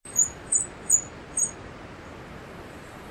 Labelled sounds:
Merida Flowerpiercer (Diglossa gloriosa)
- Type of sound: call
- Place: La Mucuy, Sierra Nevada NP, Merida, Venezuela
- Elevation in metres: 1700
- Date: 2002-03-07 00:00